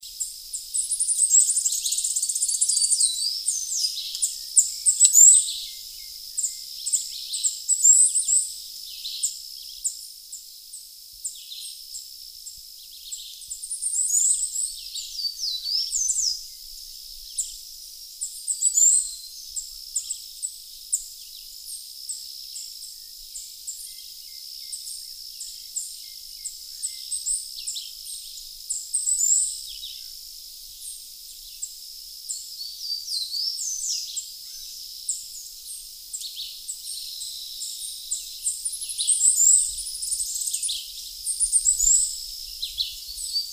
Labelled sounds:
Brown Tanager (Orchesticus abeillei)
- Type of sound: song
- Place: Salseiro, Vidal Ramos, Santa Catarina, Brazil
- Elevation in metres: 450
- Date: 2011-12-19